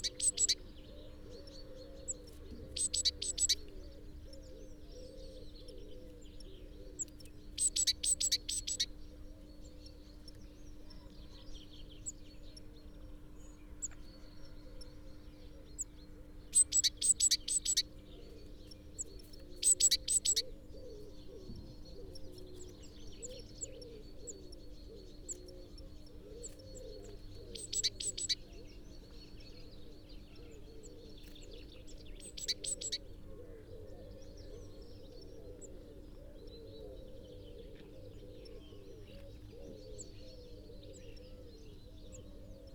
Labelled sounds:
Great Tit (Parus major)
- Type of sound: call
- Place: Ryedale District (near Helperthorpe), North Yorkshire, England, United Kingdom
- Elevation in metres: 80
- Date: 2018-02-24 06:14